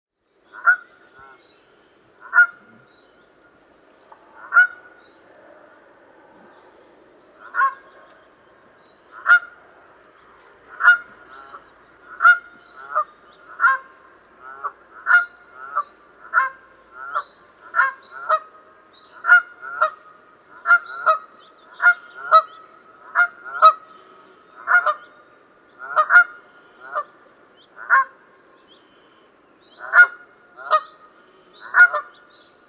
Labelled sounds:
Canada Goose (Branta canadensis)
- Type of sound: alarm call, call, song
- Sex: female, male
- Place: Stange, Hedmark, Norway
- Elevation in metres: 150
- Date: 2019-05-16 16:18